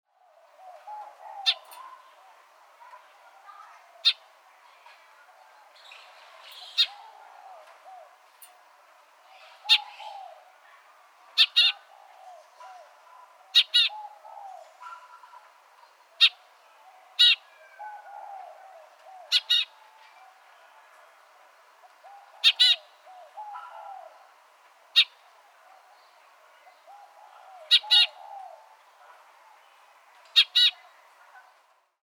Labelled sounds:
Eurasian Tree Sparrow (Passer montanus)
- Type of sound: call
- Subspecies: saturatus
- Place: Tianlin Community, Shanghai, China
- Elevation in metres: 10
- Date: 2021-06-27 17:00